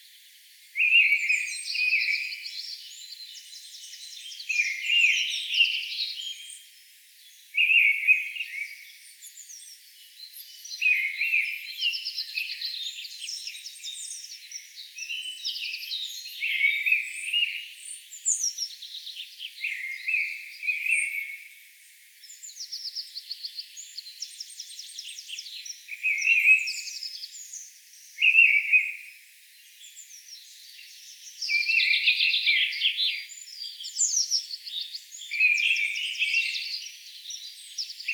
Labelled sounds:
Mistle Thrush (Turdus viscivorus)
- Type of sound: song